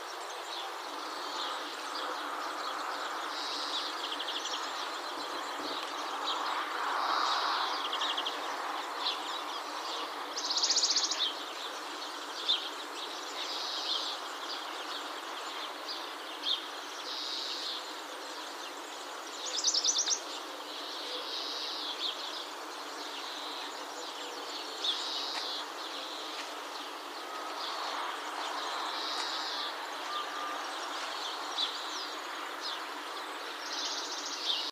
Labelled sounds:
Western Bonelli's Warbler (Phylloscopus bonelli)
- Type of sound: song